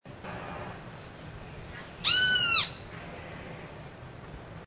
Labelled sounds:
Great Kiskadee (Pitangus sulphuratus)
- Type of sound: alarm call
- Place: São Paulo, São Paulo, São Paulo, Brazil
- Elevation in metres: 800
- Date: 2021-01-23 12:30
- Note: Recording equipment: iPhone 6x with external Shure MV5 microphone, SpectrumView app